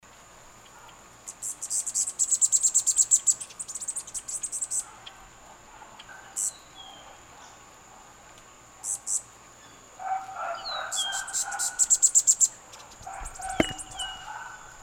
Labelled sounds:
Yellow-headed Warbler (Teretistris fernandinae)
- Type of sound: song
- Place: Rancho San Vicente, Vinales, Cuba
- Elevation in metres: 250
- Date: 2012-04-03